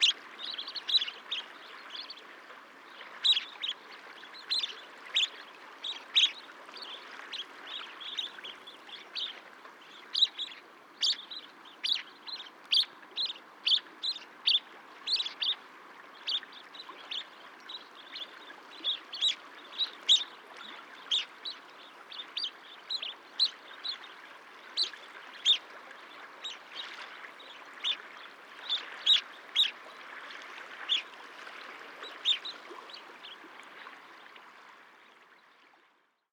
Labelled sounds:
Aleutian Tern (Onychoprion aleuticus)
- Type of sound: call